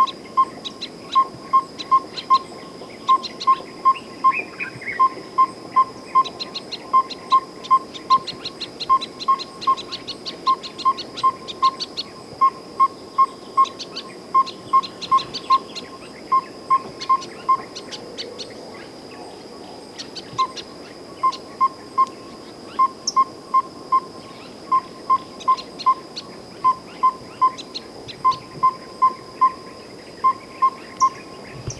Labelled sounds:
Yellow-rumped Tinkerbird (Pogoniulus bilineatus)
- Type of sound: song